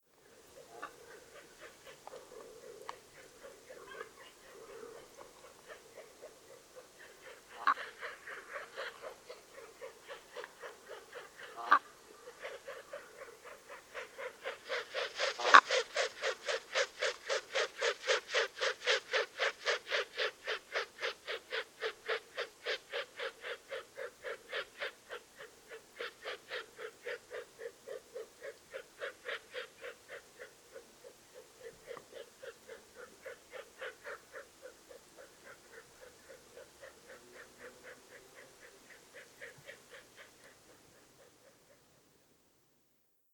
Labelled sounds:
Northern Raven (Corvus corax)
- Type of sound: call, flight call
- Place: Coll de Pal, Bagà, Catalunya, Spain
- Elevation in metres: 1900
- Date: 2019-12-08 10:00